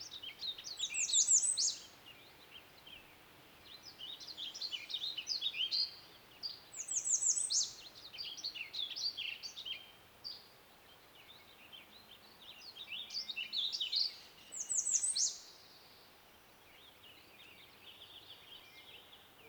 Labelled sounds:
American Redstart (Setophaga ruticilla)
- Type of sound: song